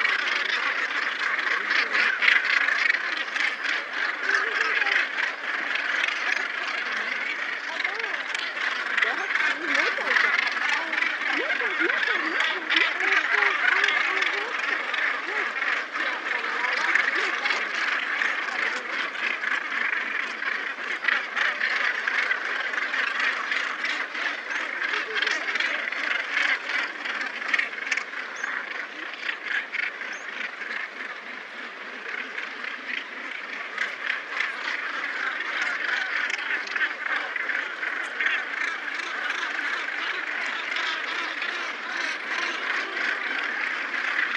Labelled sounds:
Northern Gannet (Morus bassanus)
- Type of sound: call